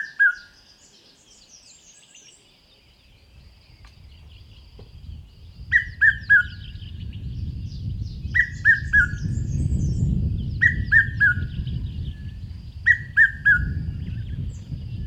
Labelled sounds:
Red-chested Cuckoo (Cuculus solitarius)